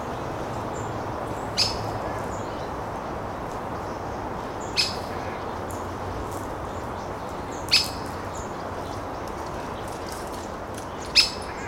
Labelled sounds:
Squirrel Cuckoo (Piaya cayana)
- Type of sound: call